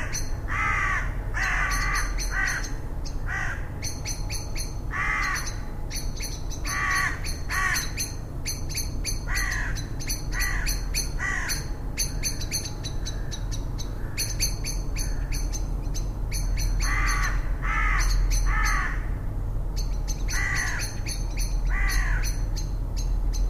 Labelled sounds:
Carrion Crow (Corvus corone)
- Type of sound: call